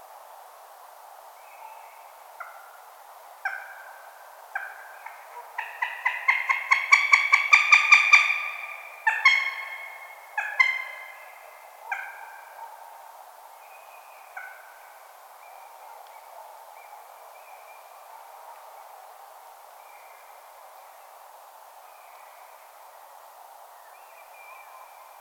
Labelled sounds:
Northern Goshawk (Accipiter gentilis)